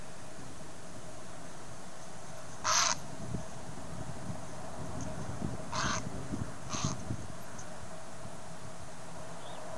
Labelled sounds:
Grey Heron (Ardea cinerea)
- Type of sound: call
- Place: Tacumshin Lake (East End), County Wexford, Ireland
- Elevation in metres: 0
- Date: 2022-03-26 06:00
- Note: Typical call at dawn